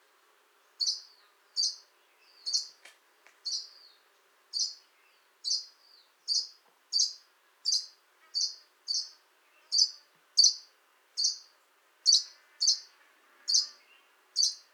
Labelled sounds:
Alström's Warbler (Phylloscopus soror)
- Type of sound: call
- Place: Nam Shan Tung, Sai Kung, Hong Kong, China
- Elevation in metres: 100
- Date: 2021-01-01 14:00
- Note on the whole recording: Evergreen broadleaf secondary forest. Normalised, 6dB NR, 12dB HP 1kHz